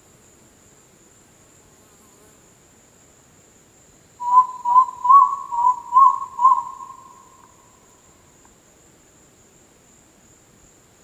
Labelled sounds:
Spotted Antpitta (Hylopezus macularius)
- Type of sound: song